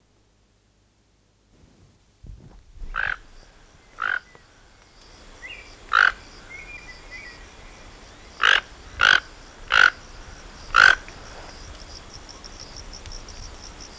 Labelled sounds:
Toco Toucan (Ramphastos toco)
- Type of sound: call
- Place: Noel Kempff Mercado National Park, Huanchaca Dos, Bolivia
- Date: 2002-11-08 15:40
- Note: Perch height 3 m. Distance to mike: 25 m. short series of calls. Habitat: Evergreen lowland forest, Gallery forest. Ref: NKM06A496